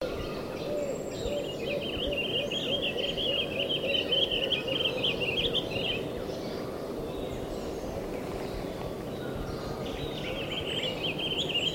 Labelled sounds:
Timor Blue Flycatcher (Cyornis hyacinthinus)
- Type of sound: call
- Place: Bipolo, Timor Barat, Indonesia
- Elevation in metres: 30
- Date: 2015-10-15 09:00